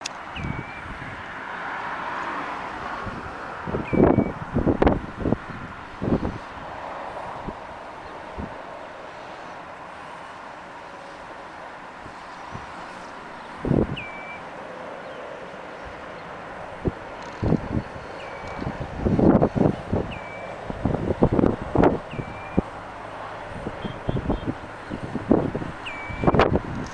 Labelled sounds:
Common Redshank (Tringa totanus)
- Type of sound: call
- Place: Port Elizabeth, Port Elizabeth, Eastern Cape, South Africa
- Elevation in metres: -6
- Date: 2017-01-08 18:54
- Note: This South African rarity has been seen at this same spot since January 2016. It relocated about 3km east during our winter and returned to this position again in spring. This was the first time that I have heard it calling. The recording was done as a video, therefore the only modification was the extraction of the audio from the video. The bird was feeding and preening at low tide in the mud channel just before sunset. It was chased by a Whimbrel shortly after this sound was recorded. The general condition of the bird is good. Unfortunately conditions were quite windy and there is a lot of traffic noise in the background